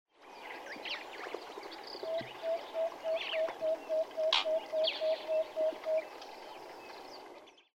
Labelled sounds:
Acacia Pied Barbet (Tricholaema leucomelas)